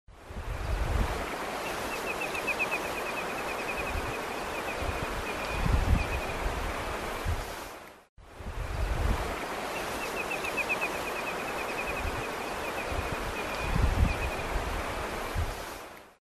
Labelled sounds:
Equatorial Antpitta (Grallaria saturata)
- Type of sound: song
- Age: adult
- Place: Parque Nacional Cayambe Coca - Laguna San Marcos, Ecuador
- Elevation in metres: 3500
- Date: 2012-08-14 07:30